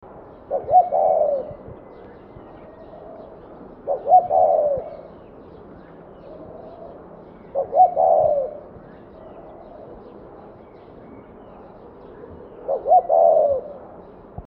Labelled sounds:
Spotted Dove (Spilopelia chinensis)
- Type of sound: song
- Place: Liuyu, near Houma, Shanxi Province, China
- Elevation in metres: 400
- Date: 2006-05-29 10:00